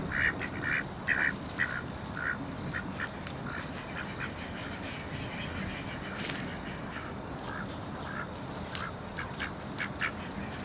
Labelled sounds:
Mallard (Anas platyrhynchos)
- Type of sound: call
- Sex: female, male
- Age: adult
- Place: Taiwan, Nantou County, Taiwan Province
- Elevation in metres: 260
- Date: 2021-01-05 08:52